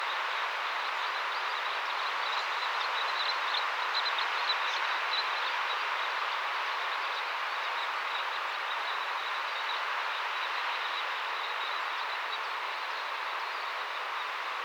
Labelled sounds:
Red Crossbill (Loxia curvirostra)
- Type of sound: call
- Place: Baikal Ringing Station, Tankhoy, Irkutsk, Russian Federation
- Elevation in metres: 440
- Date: 2018-05-18 05:59